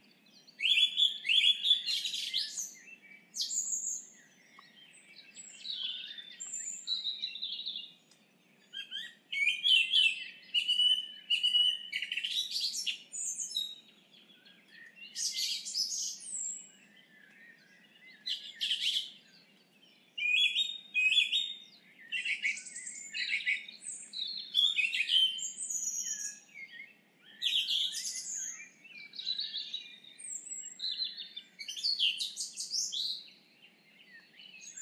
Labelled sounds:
Song Thrush (Turdus philomelos)
- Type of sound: song
- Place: Landkreis Dahme-Spreewald (near Heidesee), Brandenburg, Germany
- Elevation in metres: 40
- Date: 2022-06-02 03:51